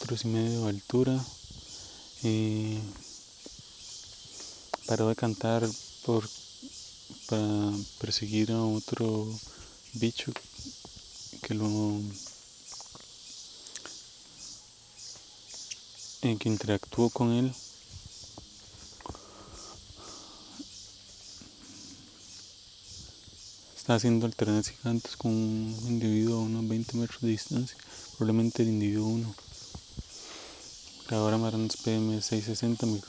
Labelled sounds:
Long-billed Hermit (Phaethornis longirostris)
- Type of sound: song